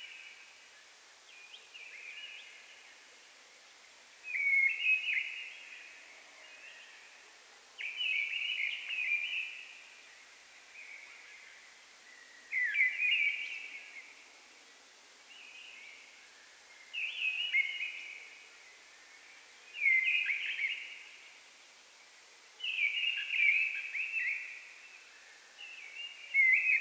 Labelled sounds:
Mistle Thrush (Turdus viscivorus)
- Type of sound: song